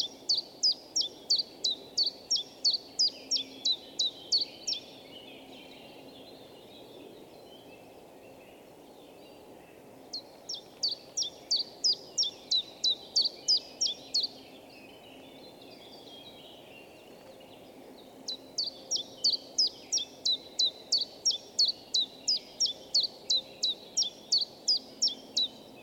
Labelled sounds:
Common Chiffchaff (Phylloscopus collybita)
- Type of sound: song